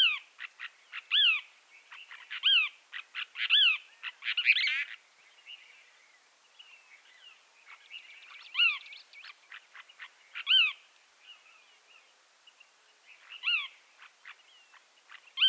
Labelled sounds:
Cassin's Kingbird (Tyrannus vociferans)